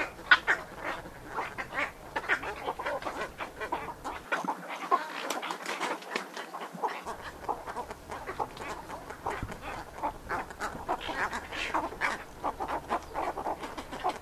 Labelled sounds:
Western Cattle Egret (Bubulcus ibis)
- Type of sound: call